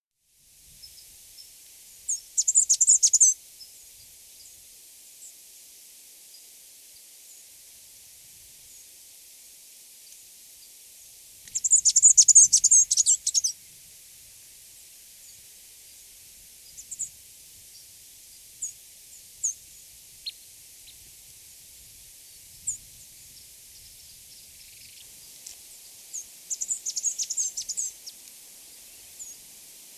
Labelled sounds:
Cinereous Conebill (Conirostrum cinereum)
- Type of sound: song
- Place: Llanganuco lake area, Ancash, Peru
- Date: 2008-07-24 12:30
- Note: ID certainty 90%. (Archiv. tape 531 side A track 134 seq. A)